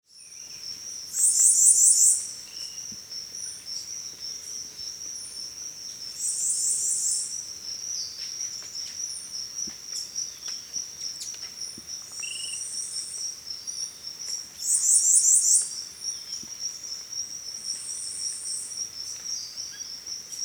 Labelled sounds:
Temminck's Seedeater (Sporophila falcirostris)
- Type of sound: song
- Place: Uruçuca, Uruçuca, Bahia, Brazil
- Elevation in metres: 150
- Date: 2021-01-22 05:30